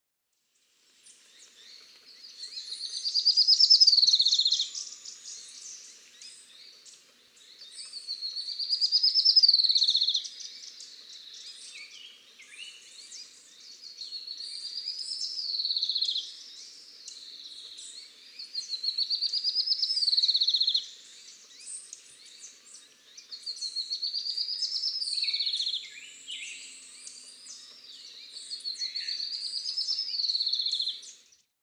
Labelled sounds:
Pale-legged Warbler (Myiothlypis signata)
- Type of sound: song
- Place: Calilegua NP, Jujuy, Argentina
- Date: 2013-10-20 08:00